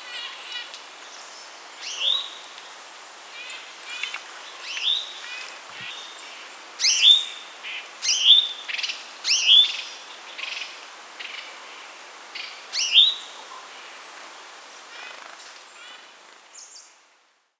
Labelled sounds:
Hutton's Vireo (Vireo huttoni)
- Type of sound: song